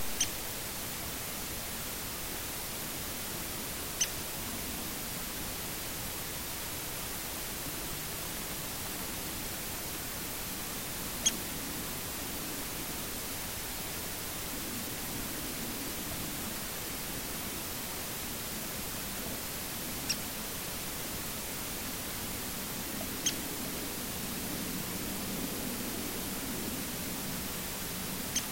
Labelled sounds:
Downy Woodpecker (Dryobates pubescens)
- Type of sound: call
- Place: Black Mesa SP, Cimarron County, Oklahoma, United States
- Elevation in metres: 1300
- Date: 2014-12-27 10:00
- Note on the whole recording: male feeding